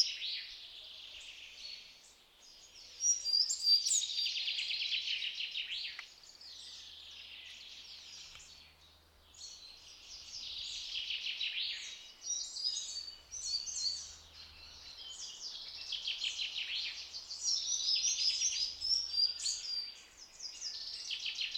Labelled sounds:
Semicollared Flycatcher (Ficedula semitorquata)
- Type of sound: song